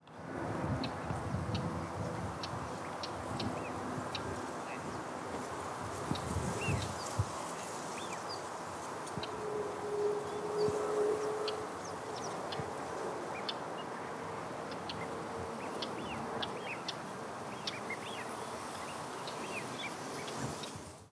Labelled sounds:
Northern Wheatear (Oenanthe oenanthe)
- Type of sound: call
- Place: Salgados do Fialho (ETAR de Faro), Faro District, Portugal
- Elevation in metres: 0
- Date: 2022-09-30 10:38